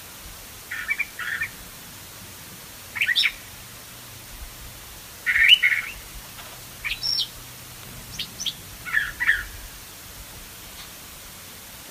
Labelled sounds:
Brown Thrasher (Toxostoma rufum)
- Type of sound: song